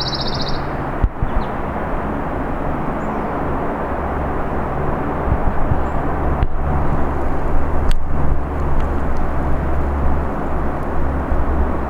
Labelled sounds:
Pine Warbler (Setophaga pinus)
- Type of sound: song